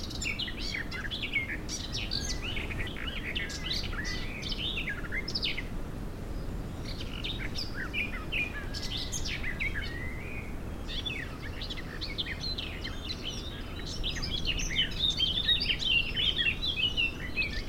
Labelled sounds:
Garden Warbler (Sylvia borin)
- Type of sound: song